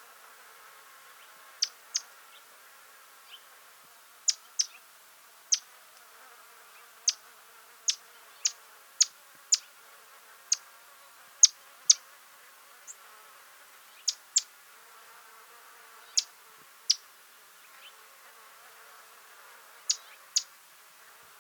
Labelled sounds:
Verdin (Auriparus flaviceps)
- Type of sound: call